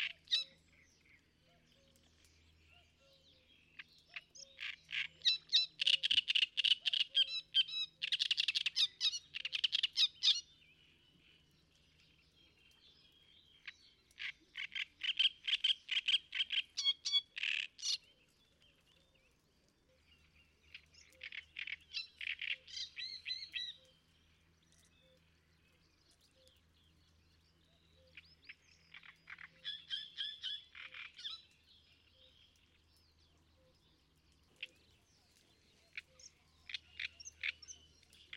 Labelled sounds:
Great Reed Warbler (Acrocephalus arundinaceus)
- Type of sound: song